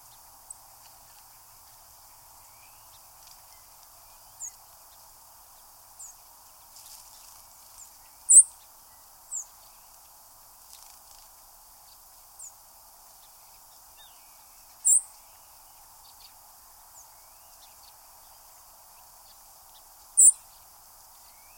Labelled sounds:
Red Fox Sparrow (Passerella iliaca)
- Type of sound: flight call